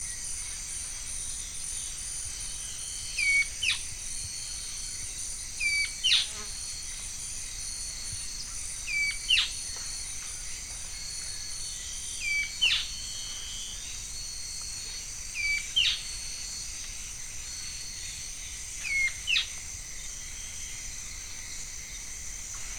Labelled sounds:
Spix's Warbling Antbird (Hypocnemis striata)
- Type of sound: call
- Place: Carajás, Salobo area, Pará, Brazil
- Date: 2005-01-19 15:30
- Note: ID certainty 100%. (Archiv. tape 356 side A track 32 seq. A)